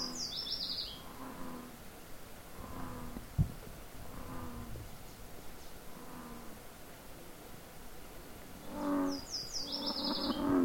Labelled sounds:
American Yellow Warbler (Setophaga aestiva)
- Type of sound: song